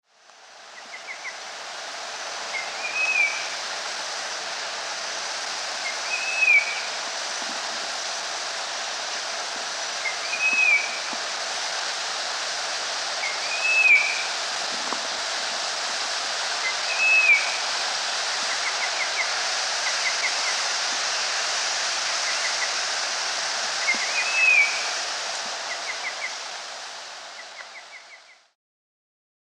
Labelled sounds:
White-lored Oriole (Oriolus albiloris)
- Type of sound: song
- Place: Angat, Luzon, Philippines